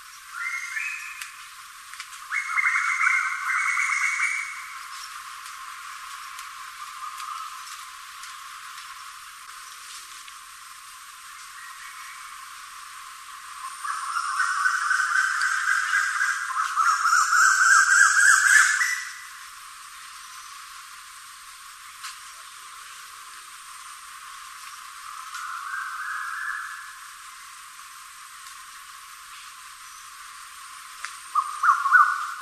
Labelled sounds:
Asian Koel (Eudynamys scolopaceus)